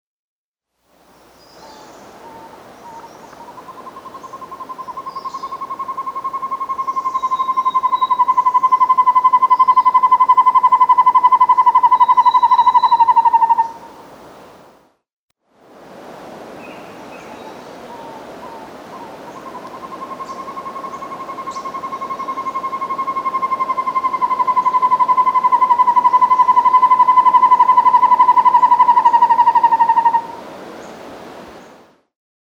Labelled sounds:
Asian Barred Owlet (Glaucidium cuculoides)
- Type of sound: song
- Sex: male
- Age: adult
- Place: Saisema monastery, lower Apsuwa valley, Sankhuwasabha (near Yaphu), Koshi, Eastern Development Region, Nepal
- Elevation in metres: 2400
- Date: 1990-04-05 08:00